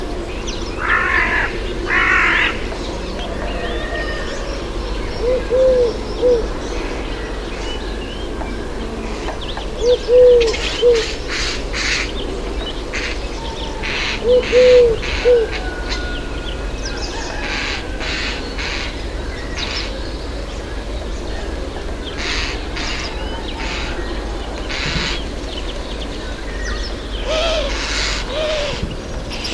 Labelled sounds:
Eurasian Collared Dove (Streptopelia decaocto)
- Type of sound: call
- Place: Apaj, Pest County, Hungary
- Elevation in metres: 90
- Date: 2016-05-17 06:18
- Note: Sound recording was made in Apaj village